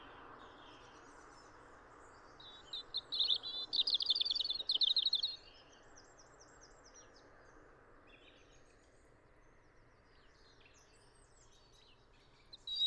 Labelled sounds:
European Robin (Erithacus rubecula)
- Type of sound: song
- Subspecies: melophilus
- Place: Ryedale District (near Helperthorpe), North Yorkshire, England, United Kingdom
- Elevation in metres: 80
- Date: 2019-02-28 06:22